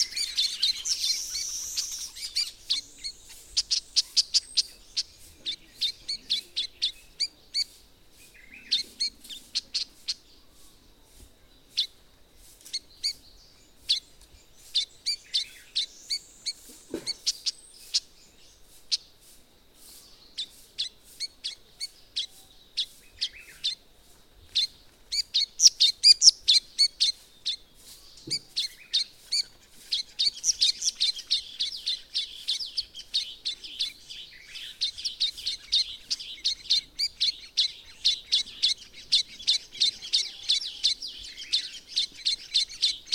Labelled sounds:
Vieillot's Black Weaver (Ploceus nigerrimus)
- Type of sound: song